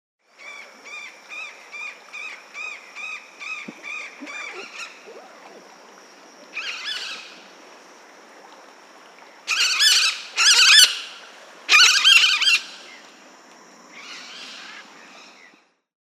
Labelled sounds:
Red-bellied Macaw (Orthopsittaca manilatus)
- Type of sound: flight call, song
- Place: Manaus, Amazonas, Brazil
- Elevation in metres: 100
- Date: 2014-07-19 07:30